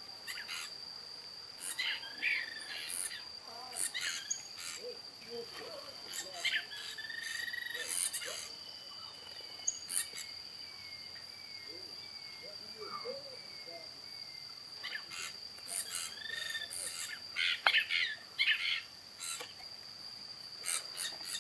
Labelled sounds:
Swainson's Flycatcher (Myiarchus swainsoni)